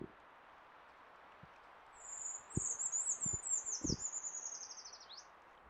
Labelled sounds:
Eurasian Treecreeper (Certhia familiaris)
- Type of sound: song
- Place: Waimes, Liège, Wallonie, Belgium
- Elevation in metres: 650
- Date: 2021-02-16 09:00